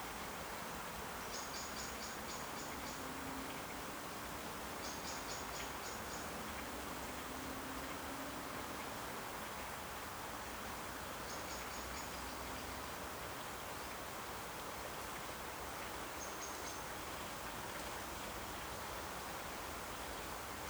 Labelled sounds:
Common Blackbird (Turdus merula)
- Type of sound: call